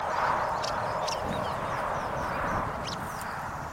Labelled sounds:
African Pipit (Anthus cinnamomeus)
- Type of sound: call
- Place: Windhoek, Khomas Region, Namibia
- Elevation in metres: 1700
- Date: 2017-02-25 09:00